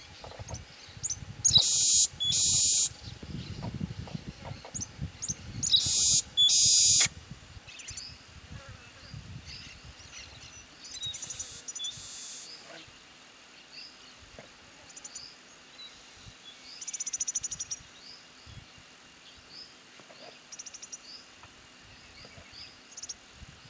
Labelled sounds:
Red-breasted Blackbird (Leistes militaris)
- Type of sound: call, song
- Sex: male
- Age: adult
- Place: Porto Franco, Maranhão Ecopousada Brasil, Brazil
- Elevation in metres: 280
- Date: 2022-12-01 16:40
- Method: in the hand